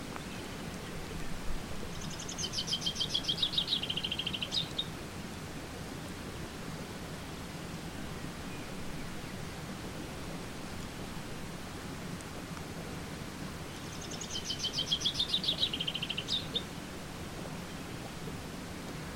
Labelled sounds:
Common Chaffinch (Fringilla coelebs)
- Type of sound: subsong
- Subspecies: coelebs
- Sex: male
- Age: adult
- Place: Mlynky, Spišská Nová Ves, Košický kraj, Slovakia
- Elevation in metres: 850
- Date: 2016-05-08 12:30
- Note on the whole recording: No modification. A Chaffinch was singing an unusual song type, perhaps a "beginner". Mixed forest